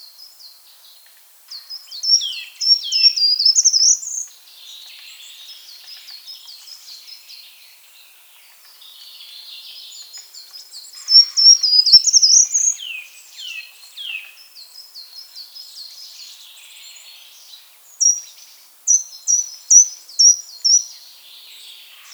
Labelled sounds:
Short-toed Treecreeper (Certhia brachydactyla)